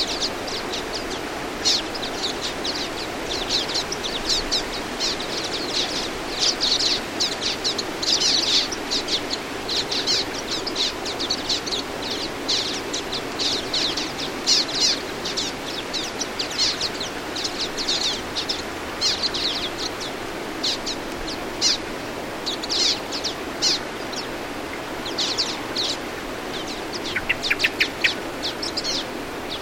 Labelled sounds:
Common Waxbill (Estrilda astrild)